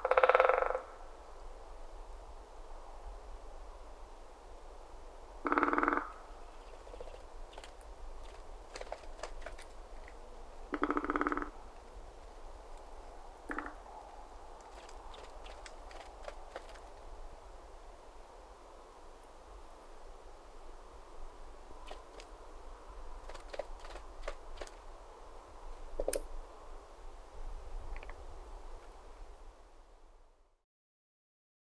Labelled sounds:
Great Spotted Woodpecker (Dendrocopos major)